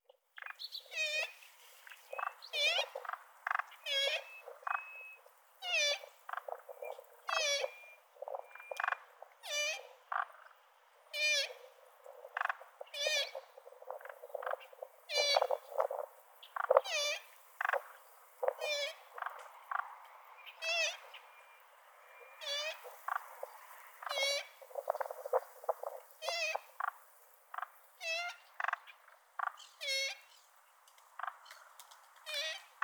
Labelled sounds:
Dusky Moorhen (Gallinula tenebrosa)
- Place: Port Adelaide, City of Port Adelaide Enfield, South Australia, Australia
- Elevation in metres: 0
- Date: 2022-11-19 13:00